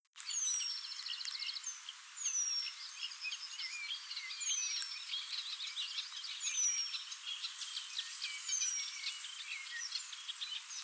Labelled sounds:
Eurasian Penduline Tit (Remiz pendulinus)
- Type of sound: call
- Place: Unteres Odertal (Nationalpark)--Heuzugwiesen, Germany
- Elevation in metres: 0
- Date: 2023-05-21 18:49